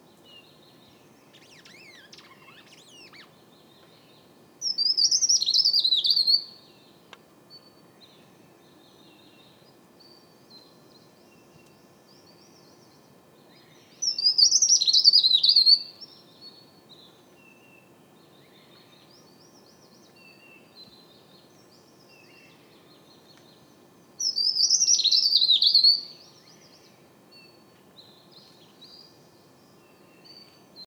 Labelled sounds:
Scaly-breasted Cupwing (Pnoepyga albiventer)
- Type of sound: song